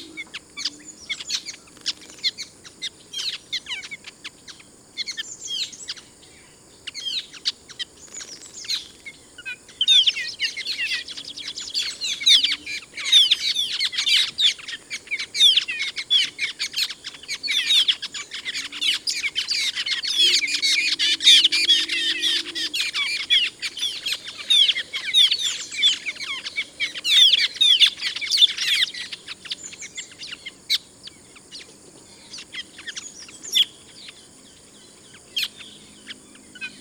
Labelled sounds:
Metallic Starling (Aplonis metallica)
- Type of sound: call